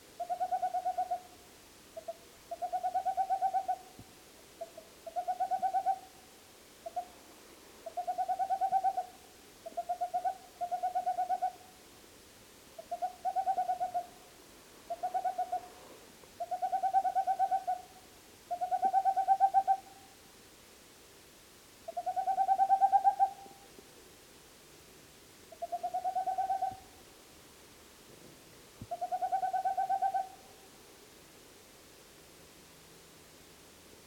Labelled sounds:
Boreal Owl (Aegolius funereus)
- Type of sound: song